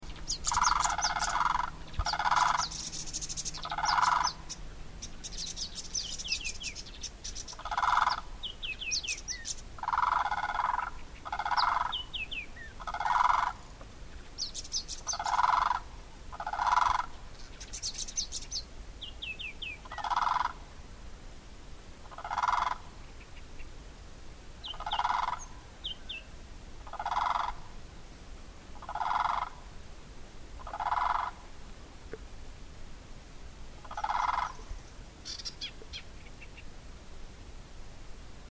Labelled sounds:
Blue Crane (Grus paradisea)
- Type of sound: call
- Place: Graaff-Reinet, Western District, Eastern Cape, South Africa
- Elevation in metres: 750
- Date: 2016-03-06 07:00